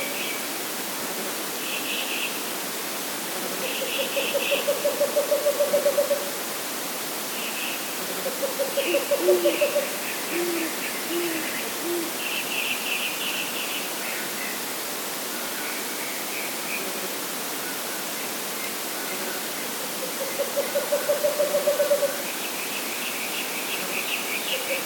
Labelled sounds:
Western Screech Owl (Megascops kennicottii)
- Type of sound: call